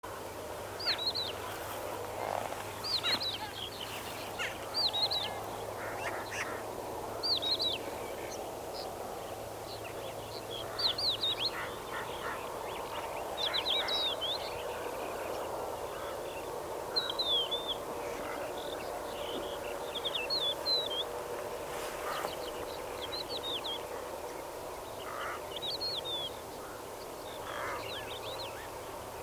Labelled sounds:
Crested Lark (Galerida cristata)
- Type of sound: call
- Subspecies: magna
- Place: Kazminwody, Saryagash District, South Kazakhstan, Kazakhstan
- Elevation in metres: 360
- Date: 2014-05-13 05:00